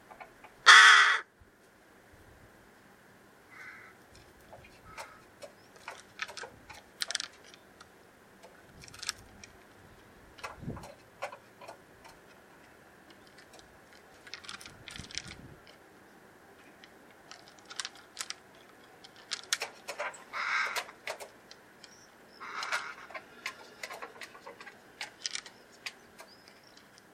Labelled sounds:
Hooded Crow (Corvus cornix)
- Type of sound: begging call, call
- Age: adult, juvenile
- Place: Berlin-Kreuzberg, Germany
- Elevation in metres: 40
- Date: 2022-07-26 09:04
- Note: Adult and juvenile Hooded crows while foraging. Urban enviroment with maple, poplar, basswood and plane trees, and also some bushes and lawns. Feeding place covered with gravel. WS853. Gain: 3 dB; NR: -6 dB; LPF: No; HPF: No. 18°C, light wind sw, overcast. Bird ID verified by automatic wildlife camera